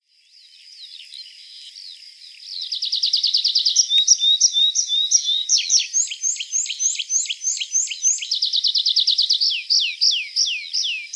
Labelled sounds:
Tree Pipit (Anthus trivialis)
- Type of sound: song
- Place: Solberg, Auleben, Thueringen, Germany
- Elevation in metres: 121
- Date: 2008-05-25